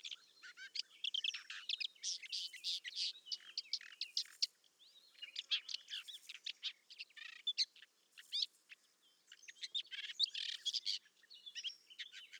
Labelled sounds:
Woodchat Shrike (Lanius senator)